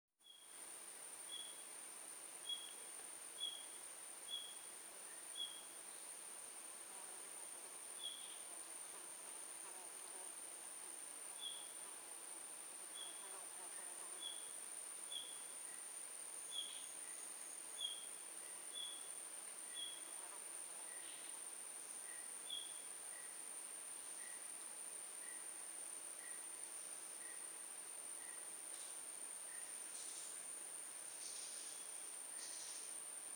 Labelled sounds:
Yellow-rumped Flycatcher (Ficedula zanthopygia)
- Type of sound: call
- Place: Bukit Batu Wildlife Reserve, Indonesia
- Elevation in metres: 22
- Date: 2011-10-17 13:16